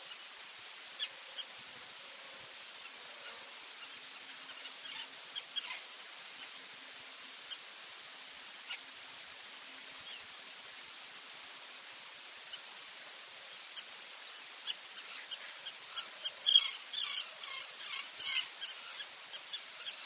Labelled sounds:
Common Tern (Sterna hirundo)
- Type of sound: flight call